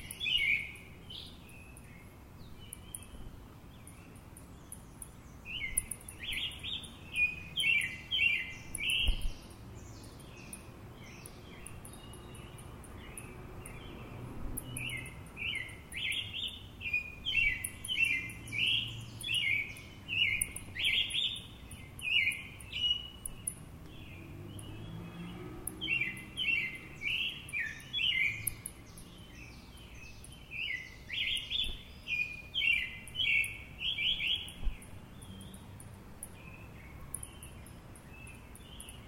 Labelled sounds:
Black-billed Thrush (Turdus ignobilis)
- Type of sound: dawn song